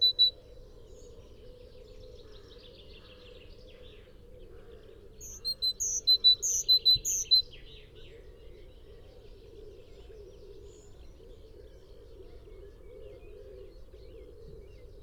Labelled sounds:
Great Tit (Parus major)